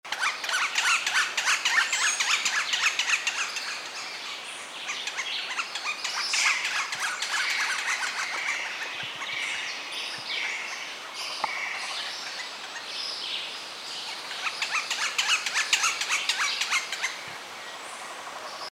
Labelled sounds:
Fernandina's Flicker (Colaptes fernandinae)
- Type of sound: call
- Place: Hacienda Cortina, La Guira NP, Pinar del Río, Cuba
- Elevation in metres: 120
- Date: 2015-04-09